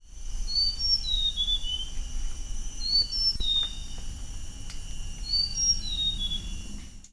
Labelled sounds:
Grey-chested Jungle Flycatcher (Cyornis umbratilis)
- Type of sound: song
- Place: Sungai Wain Protection Forest, East Kalimantan, Borneo, Indonesia
- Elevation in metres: 50
- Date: 2016-11-08 11:00